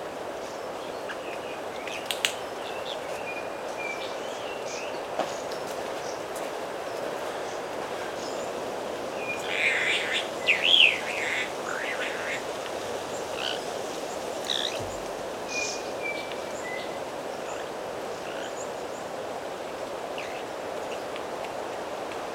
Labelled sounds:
Retz's Helmetshrike (Prionops retzii)
- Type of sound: song